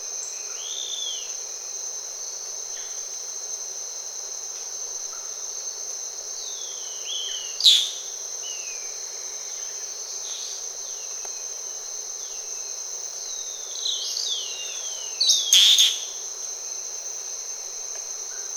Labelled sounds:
Red-headed Manakin (Ceratopipra rubrocapilla)